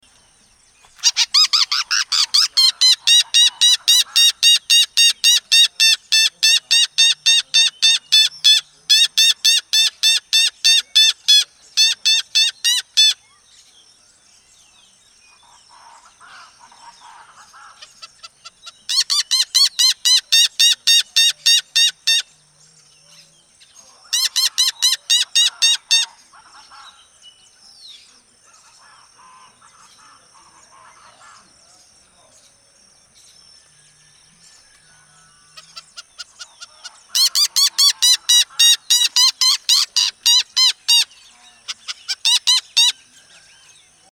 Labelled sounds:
Wattled Jacana (Jacana jacana)
- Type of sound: call
- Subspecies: jacana
- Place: Fazenda Santa Tereza, Rio Pixaim, Mato Grosso, Brazil
- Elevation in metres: 110
- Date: 2012-10-13 06:00
- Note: natural vocalization; calls from one of a pair alarmed by my presence, and I may have been near their nest